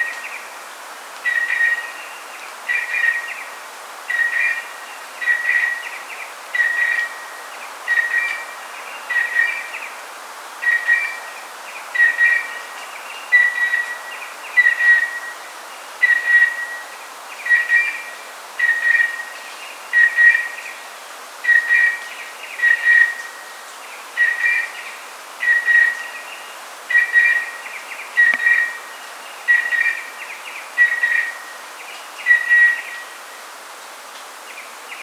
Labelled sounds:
Chestnut-winged Cuckoo (Clamator coromandus)
- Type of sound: song